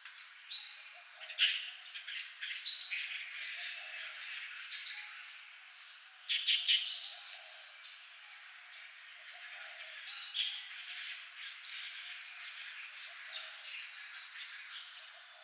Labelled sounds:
Pale Thrush (Turdus pallidus)
- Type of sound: call